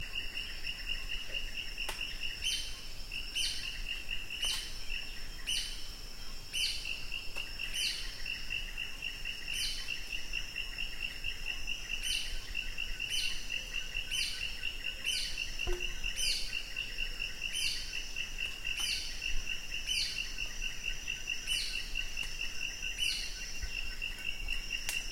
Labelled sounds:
Naked-faced Barbet (Gymnobucco calvus)
- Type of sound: song
- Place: Parc National de la Forêt de Taï, Ivory Coast
- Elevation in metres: 130
- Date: 2014-06-09 11:00
- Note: A Bristle-nosed Barbet could be another ID. Thanks to Michael Mills